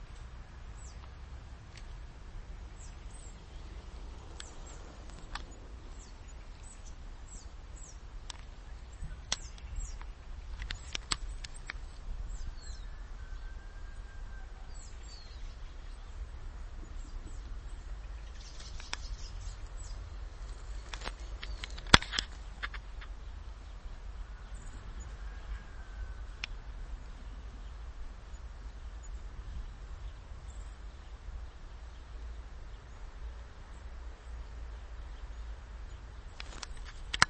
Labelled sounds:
Coal Tit (Periparus ater)
- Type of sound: aberrant, call
- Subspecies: ater
- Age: adult
- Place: Gmina Kęty (near Kęty), Powiat oświęcimski, Małopolskie, Poland
- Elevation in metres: 280
- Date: 2021-03-24 12:58
- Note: similar to Parus major and Regulus regulus